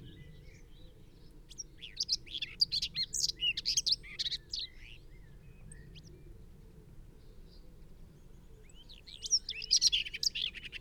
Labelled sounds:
Common Whitethroat (Curruca communis)
- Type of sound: song